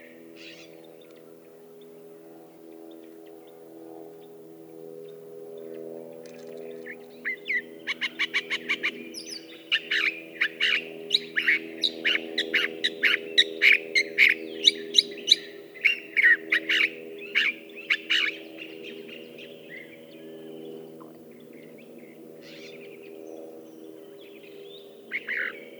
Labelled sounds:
California Thrasher (Toxostoma redivivum)
- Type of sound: song